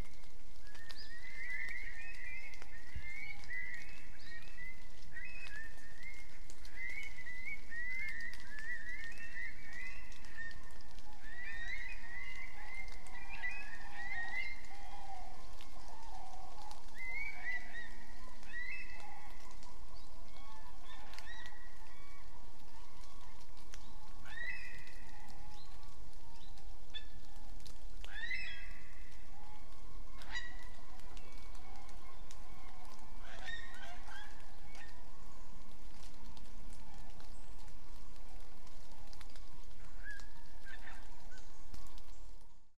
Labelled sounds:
Eurasian Curlew (Numenius arquata)